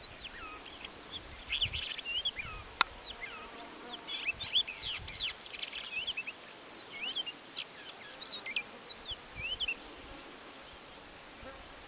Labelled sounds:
Common Rock Thrush (Monticola saxatilis)
- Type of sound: song